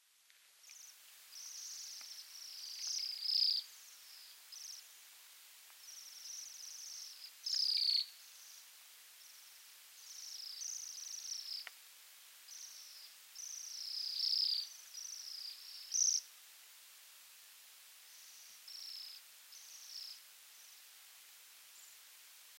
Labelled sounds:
Bohemian Waxwing (Bombycilla garrulus)
- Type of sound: call
- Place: Belly River Trail, GNP, Glacier County, Montana, United States
- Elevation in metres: 1500
- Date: 2017-10-27 15:37